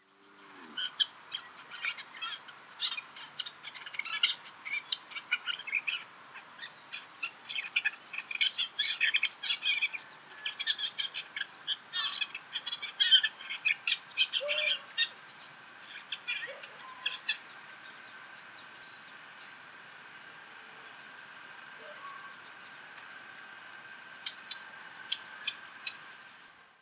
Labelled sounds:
Thick-billed Warbler (Arundinax aedon)
- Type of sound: call, subsong
- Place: Hat Kanxa, Vientiane Prefecture, Laos
- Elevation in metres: 170
- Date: 2022-09-19 08:00
- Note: Quiet song by a migrant on wintering grounds or in transit, from dense stand of Mimosa in flooded area